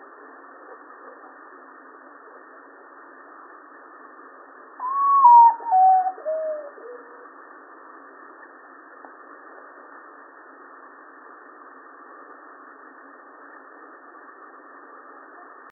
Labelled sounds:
Common Potoo (Nyctibius griseus)
- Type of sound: song